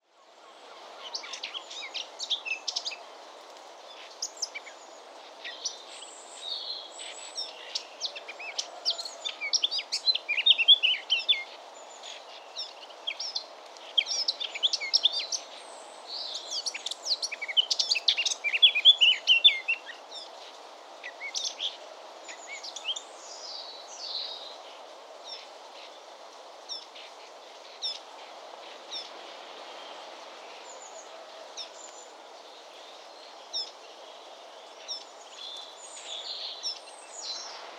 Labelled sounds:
Eurasian Blackcap (Sylvia atricapilla)
- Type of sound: begging call, call, song
- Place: A Aguieira, Porto do Son, Galicia, Spain
- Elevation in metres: 0
- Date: 2022-04-13 10:30
- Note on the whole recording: song of a male and contact calls of three juveniles